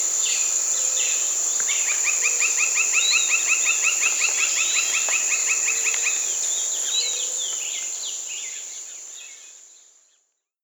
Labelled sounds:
Lineated Woodpecker (Dryocopus lineatus)
- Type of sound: song
- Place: Reserva Natural Palmarí, Rio Javarí, AM, Brazil
- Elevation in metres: 80
- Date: 2020-10-13 09:00